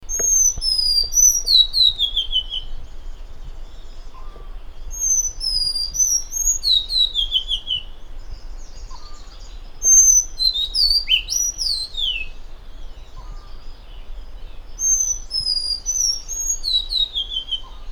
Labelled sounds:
Madagascar Magpie-Robin (Copsychus albospecularis)
- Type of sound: song
- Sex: male
- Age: adult
- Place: Antsirabe, Sambava, Antsiranana Province, Madagascar
- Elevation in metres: 480
- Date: 2020-10-20 07:05